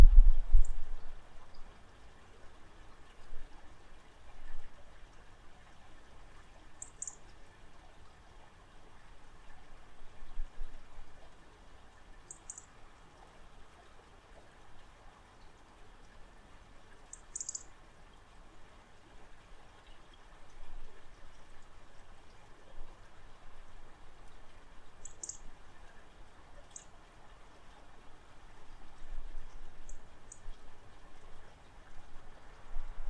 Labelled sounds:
European Robin (Erithacus rubecula)
- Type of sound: call
- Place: Solothurn, Solothurn, Solothurn, Switzerland
- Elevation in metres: 440
- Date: 2020-04-04 23:40